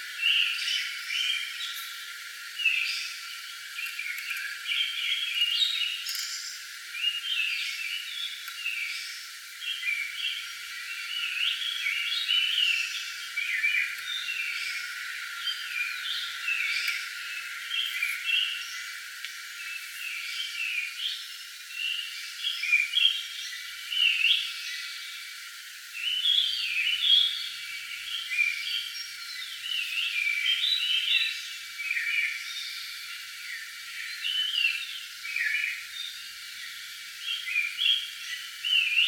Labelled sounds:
Great Thrush (Turdus fuscater)
- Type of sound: song